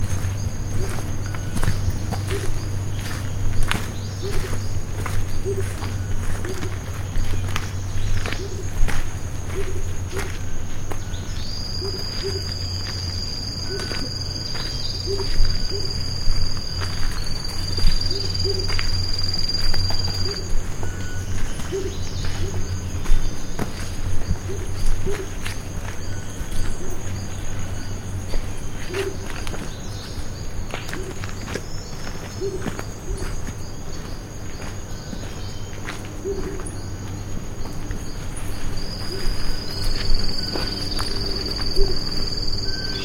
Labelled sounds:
Rufous Motmot (Baryphthengus martii)
- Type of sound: call
- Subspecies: semirufus
- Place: Reserva Buenaventura (eastern access track), Piñas, El Oro, Ecuador
- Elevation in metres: 750
- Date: 2020-02-12 08:37